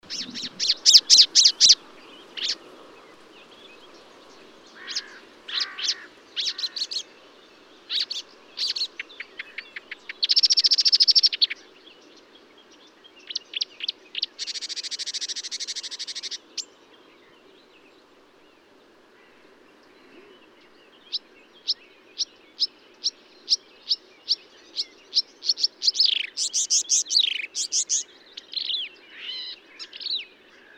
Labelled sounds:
Marsh Warbler (Acrocephalus palustris)
- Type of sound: song
- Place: Bonnevaux, Doubs, Franche-Comté, France
- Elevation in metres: 850
- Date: 2009-05-31 07:30